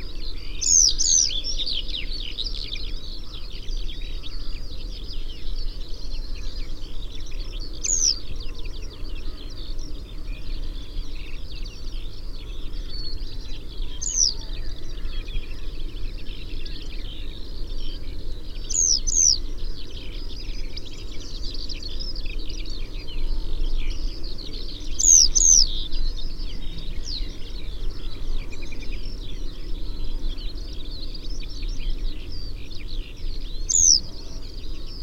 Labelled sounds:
Western Yellow Wagtail (Motacilla flava)
- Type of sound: call